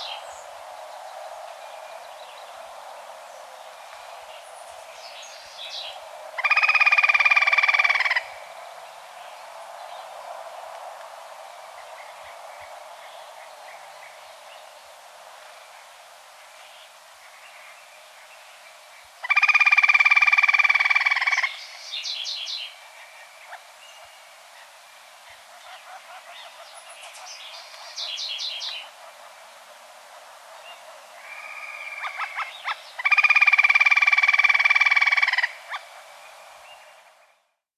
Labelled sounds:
Andean Flicker (Colaptes rupicola)
- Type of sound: song